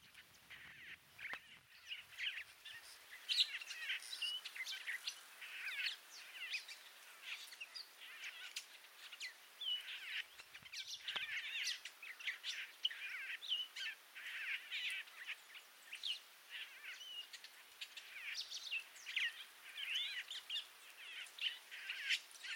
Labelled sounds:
Greater Blue-eared Starling (Lamprotornis chalybaeus)